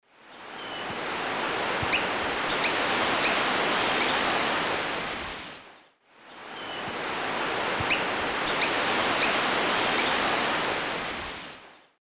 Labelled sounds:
Montane Foliage-gleaner (Anabacerthia striaticollis)
- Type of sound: flight call
- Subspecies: montana
- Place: Napo: lower Cordillera de los Huacamayos, Ecuador
- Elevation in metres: 1350